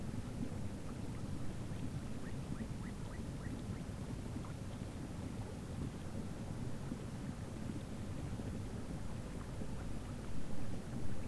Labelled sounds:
Andean Goose (Chloephaga melanoptera)
- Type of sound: call
- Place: Las Cuevas, Lauca NP, CH, Bolivia
- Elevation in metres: 4200
- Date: 2005-09-12 17:10
- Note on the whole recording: Habitat: Cushion bog, Puna. Weather: Overcast. Distance to observer: 30m. Id-ed by: Sight. Sex of main vocalizer: Pair. Number vocalizing: 2